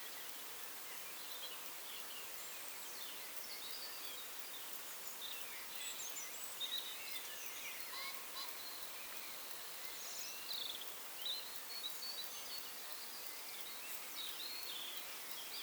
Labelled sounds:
Savi's Warbler (Locustella luscinioides)